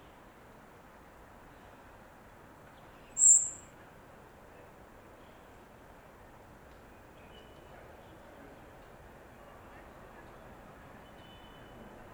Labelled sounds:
Grey-backed Thrush (Turdus hortulorum)
- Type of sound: call